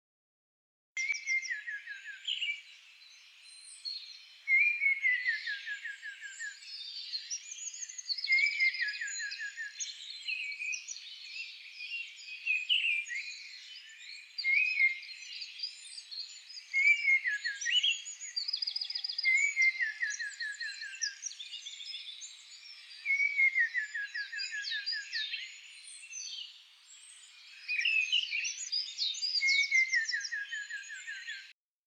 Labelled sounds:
Mistle Thrush (Turdus viscivorus)
- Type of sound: song
- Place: Hagenheim Wald N, Bavaria (near Hofstetten), Landsberg/L. Oberbayern, Bayern, Germany
- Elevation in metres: 700
- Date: 2011-04-07 06:13